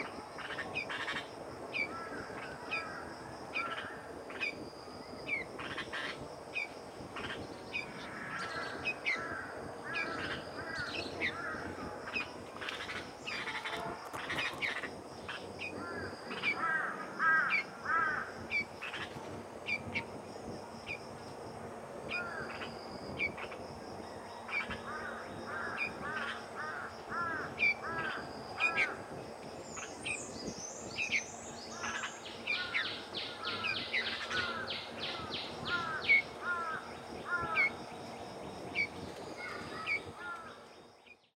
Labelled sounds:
Red-vented Bulbul (Pycnonotus cafer)
- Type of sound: alarm call, begging call
- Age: juvenile
- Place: Jessore Sadar Upazila, Jessore, Khulna Division, Bangladesh
- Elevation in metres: 5
- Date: 2015-08-03 06:00
- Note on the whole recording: adult is agitated by the juvenile call for food